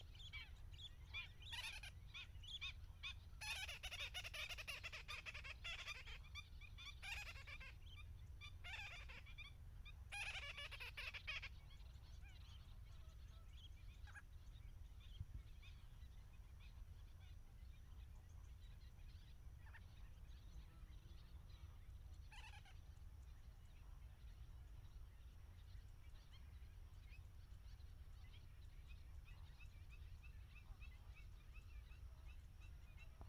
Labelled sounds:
Gull-billed Tern (Gelochelidon nilotica)
- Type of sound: alarm call
- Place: Cabras, Provincia di Oristano, Sardegna, Italy
- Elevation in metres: 0
- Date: 2016-07-07 09:00